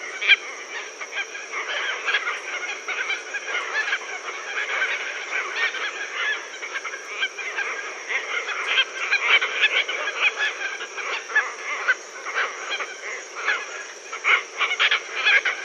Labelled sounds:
Red-tailed Tropicbird (Phaethon rubricauda)
- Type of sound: call